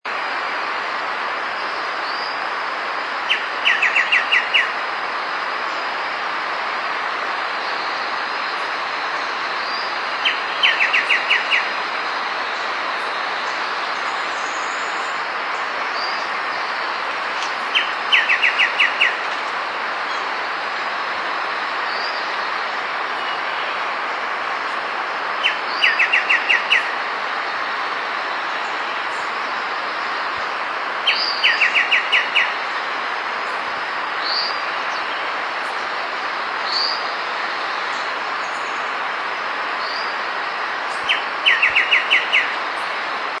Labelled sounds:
White-winged Becard (Pachyramphus polychopterus)
- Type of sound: song
- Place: Itatiaia national Park - Aldeia dos Pássaros, Brazil
- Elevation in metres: 700
- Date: 2007-03-07 07:30